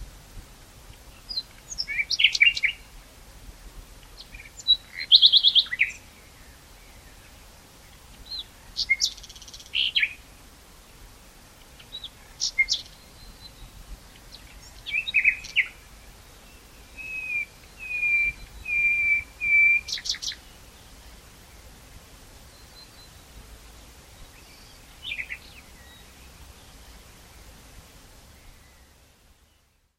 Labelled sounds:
Common Nightingale (Luscinia megarhynchos)
- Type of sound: song